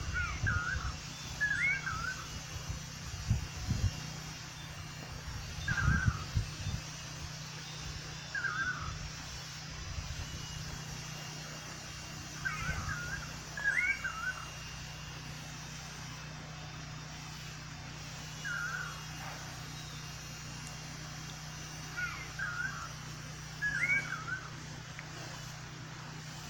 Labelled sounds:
Lance-tailed Manakin (Chiroxiphia lanceolata)
- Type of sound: song